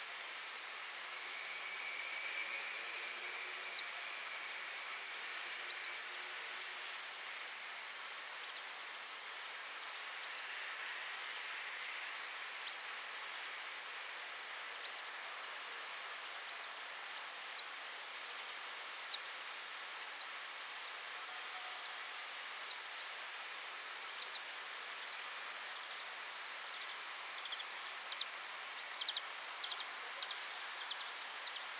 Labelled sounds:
Western Yellow Wagtail (Motacilla flava)
- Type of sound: flight call
- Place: Plaça Vila VNG - Catalunya, Spain
- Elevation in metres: 20
- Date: 2022-09-18 07:25